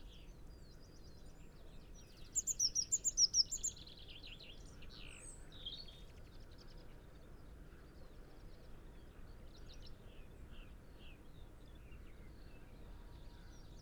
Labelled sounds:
European Robin (Erithacus rubecula)
- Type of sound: song